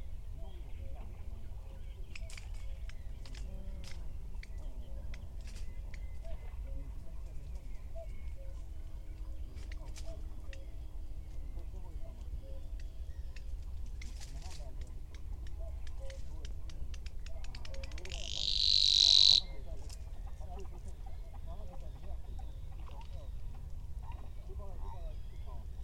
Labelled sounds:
Savi's Warbler (Locustella luscinioides)
- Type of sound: song